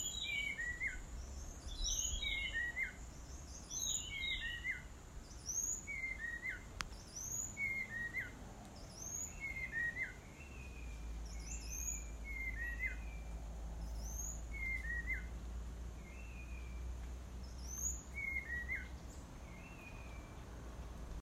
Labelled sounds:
White-breasted Wood Wren (Henicorhina leucosticta)
- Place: Altos de Campana National Park (near Campana, Panama), Capira District, Panamá, Panama
- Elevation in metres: 800
- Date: 2019-12-25 09:30
- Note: Recorded from el Sendero de la Cruz